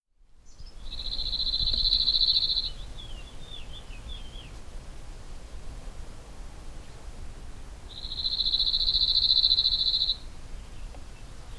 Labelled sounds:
Cirl Bunting (Emberiza cirlus)
- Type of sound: song
- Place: San Marco dei Cavoti, Benevento, Campania, Italy
- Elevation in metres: 700
- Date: 2016-07-26 15:30